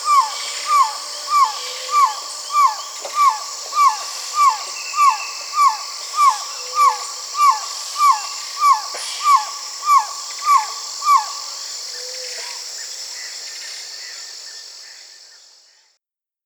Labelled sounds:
Black-tailed Trogon (Trogon melanurus)
- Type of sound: song